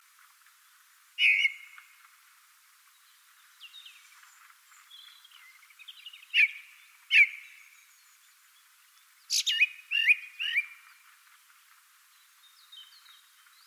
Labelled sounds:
Ring Ouzel (Turdus torquatus)
- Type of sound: song
- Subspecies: alpestris
- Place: Eriz, Thun District, Canton of Bern, Switzerland
- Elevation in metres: 1300
- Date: 2014-04-17 08:00
- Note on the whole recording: some background noise of melting snow